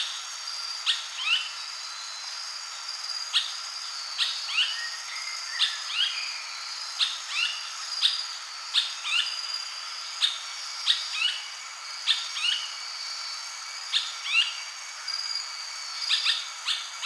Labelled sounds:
Pernambuco Foliage-gleaner (Automolus lammi)